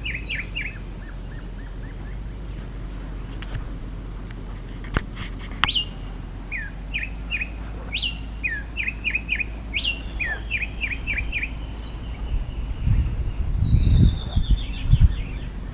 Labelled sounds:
Black-striped Sparrow (Arremonops conirostris)
- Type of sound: song